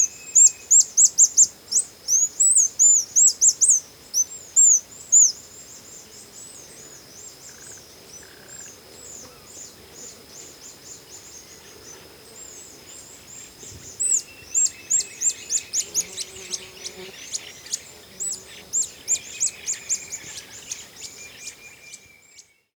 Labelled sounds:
Reddish Hermit (Phaethornis ruber)
- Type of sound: song